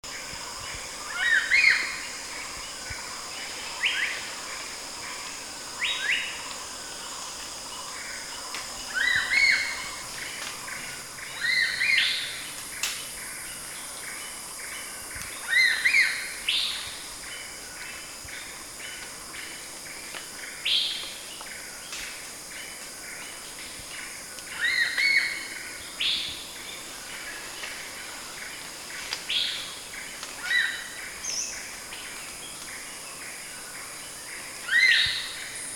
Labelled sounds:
Tickell's Brown Hornbill (Anorrhinus tickelli)
- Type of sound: call
- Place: Kaeng Krachan National Park, KM 26-29, Phetchaburi, Thailand
- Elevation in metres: 850
- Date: 2014-03-13 08:45
- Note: One high up in tree at km 28, along road to summit of Panoen Thung